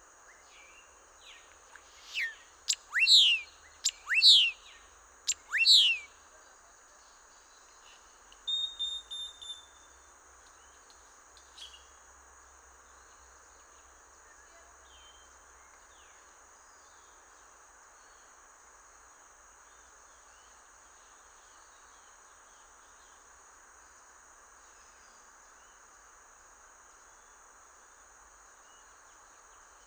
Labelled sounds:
Melodious Blackbird (Dives dives)
- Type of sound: duet, song
- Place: UJAT Las Puertas, Centro, Tabasco, Mexico
- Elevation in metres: 10
- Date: 2023-11-15 7:19